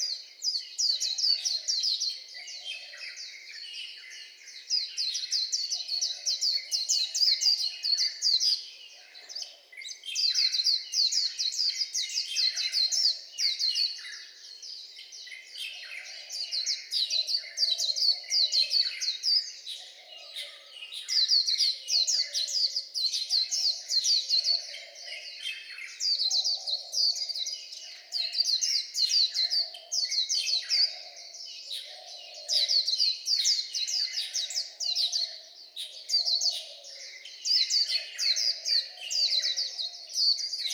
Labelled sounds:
Swinhoe's White-eye (Zosterops simplex)
- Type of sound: dawn song